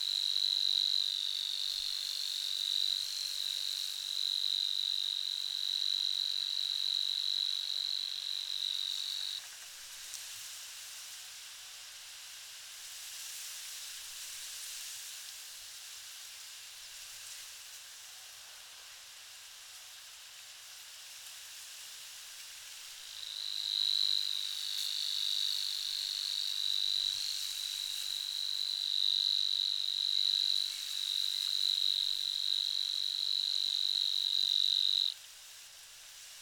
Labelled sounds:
Savi's Warbler (Locustella luscinioides)
- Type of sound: song